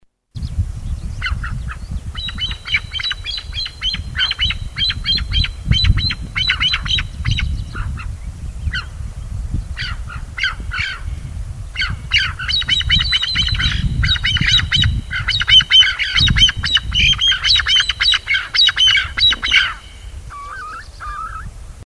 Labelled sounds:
Szechenyi's Monal-Partridge (Tetraophasis szechenyii)
- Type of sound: song
- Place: China Bei Zha Forest Reserve, Qinghai, China
- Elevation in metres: 4050
- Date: 2005-06-17